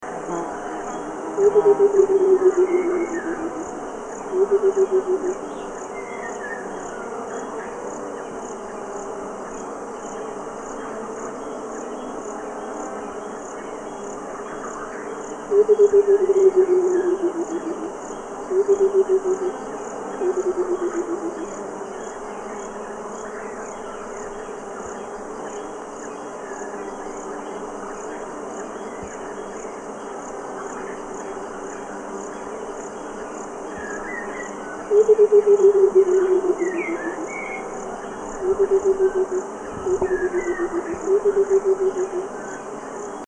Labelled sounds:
Senegal Coucal (Centropus senegalensis)
- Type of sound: song
- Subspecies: flecki
- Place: Mokwazi Forest, nr Chibaka, Nkhata Bay, Northern Region, Malawi
- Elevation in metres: 600
- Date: 2015-12-03 07:14